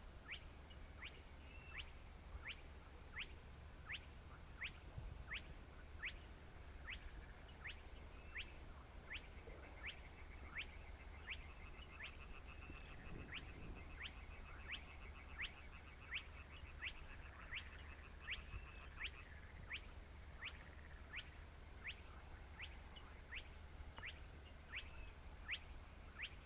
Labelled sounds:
Spotted Crake (Porzana porzana)
- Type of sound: song